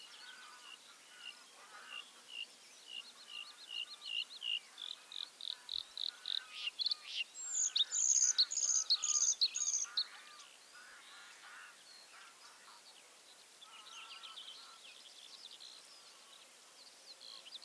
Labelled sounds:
Bluethroat (Luscinia svecica)
- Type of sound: song